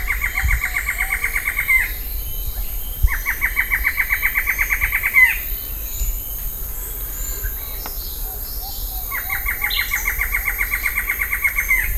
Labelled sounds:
Black-hooded Antshrike (Thamnophilus bridgesi)